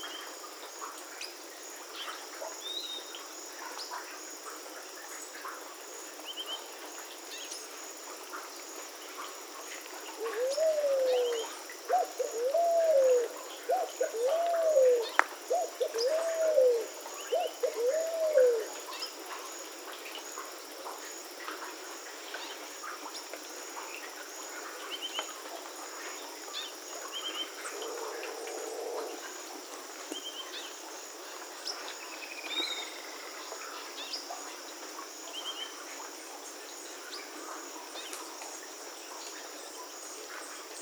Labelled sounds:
Pale-vented Pigeon (Patagioenas cayennensis)
- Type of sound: song